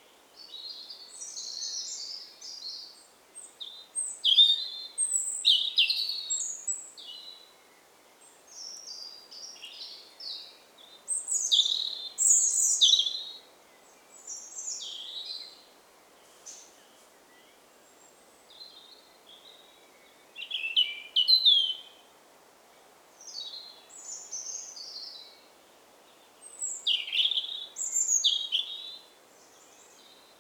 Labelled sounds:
European Robin (Erithacus rubecula)